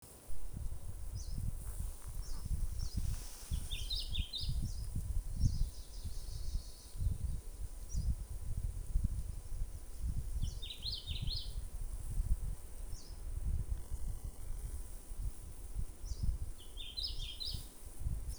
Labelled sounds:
Bianchi's Warbler (Phylloscopus valentini)
- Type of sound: song
- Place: Hubei, China
- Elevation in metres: 2600
- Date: 2023-05-13 11:38